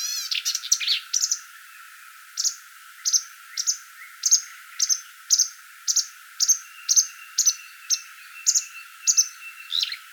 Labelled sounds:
Marsh Warbler (Acrocephalus palustris)